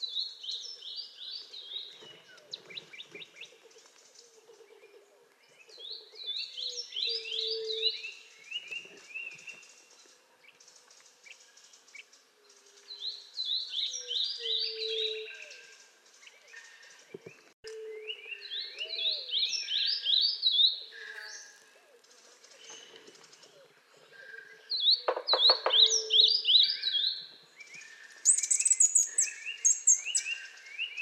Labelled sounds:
Red-breasted Chat (Granatellus venustus)
- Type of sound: song